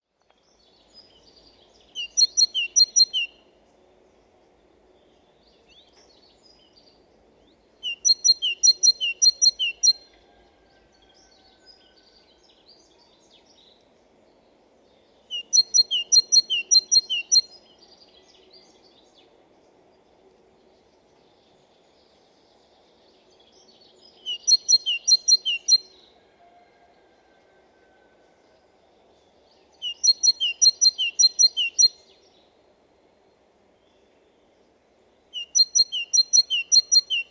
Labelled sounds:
Great Tit (Parus major)
- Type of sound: song
- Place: Muchinka, Russian Federation
- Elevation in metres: 160
- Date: 2016-05-19 06:36
- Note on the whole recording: Great Tit (Parus major) or Japansese Tit (P. minor) or hybrid